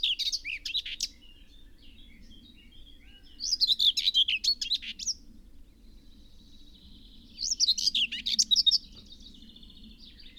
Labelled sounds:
Common Whitethroat (Curruca communis)
- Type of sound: song